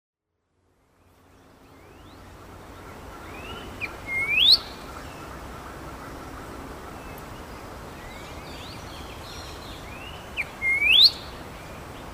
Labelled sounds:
Cinnamon-bellied Saltator (Saltator grandis)
- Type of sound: campana, motocicleta, río
- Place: Parque Ecológico La Campana, Villa de Álvarez, Villa de Álvarez Municipality, Colima, Mexico
- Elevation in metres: 550
- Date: 2022-05-09 09:30